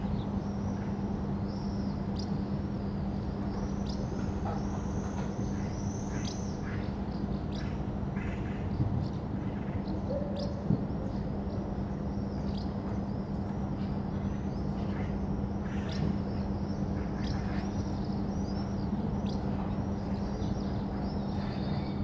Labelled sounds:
Common House Martin (Delichon urbicum)
- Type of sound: call
- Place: Instytut Filatova (near Odesa), Odes'ka oblast, Ukraine
- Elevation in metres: 50
- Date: 2023-07-14 08:30